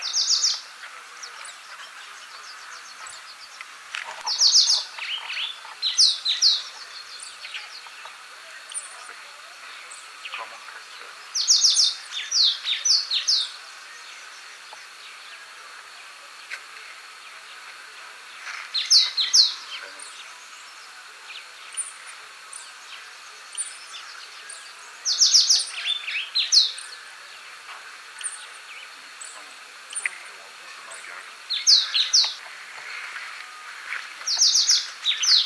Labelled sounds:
African Pied Wagtail (Motacilla aguimp)
- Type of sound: call, song
- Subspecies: vidua
- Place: Oke-Eri/Ogbogbo, Ijebu ode, Ogun State, Nigeria
- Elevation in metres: 120
- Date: 2018-01-29 08:30